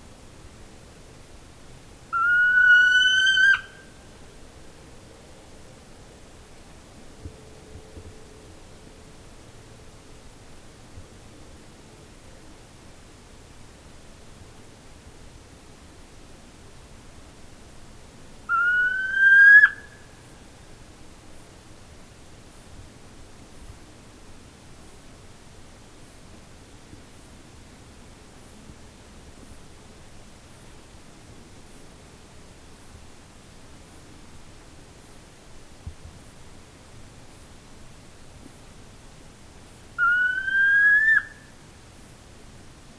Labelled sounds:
Northern Saw-whet Owl (Aegolius acadicus)